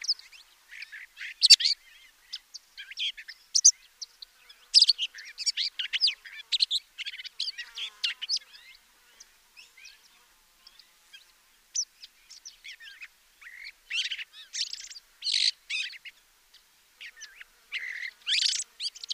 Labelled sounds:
Red-tailed Shrike (Lanius phoenicuroides)
- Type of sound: song